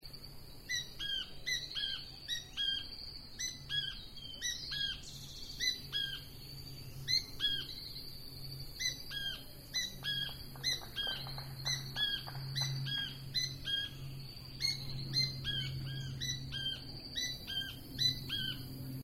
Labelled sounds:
Stripe-breasted Spinetail (Synallaxis cinnamomea)
- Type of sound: song
- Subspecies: cinnamomea
- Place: Laguna de Pedro Palo, Cundinamarca, Colombia
- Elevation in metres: 2100
- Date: 2013-01-27 11:00